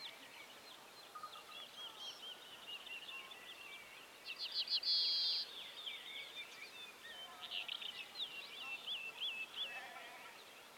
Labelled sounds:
Cretzschmar's Bunting (Emberiza caesia)
- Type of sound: song
- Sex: male
- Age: adult
- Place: Lesvos (near Moni Agiou Ioannou Theologou), North Aegean Region, Decentralized Administration of the Aegean, Greece
- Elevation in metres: 500
- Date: 2023-05-03 09:51